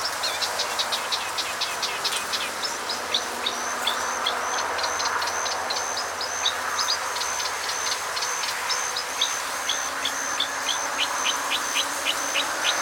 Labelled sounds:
African Reed Warbler (Acrocephalus baeticatus)
- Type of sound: song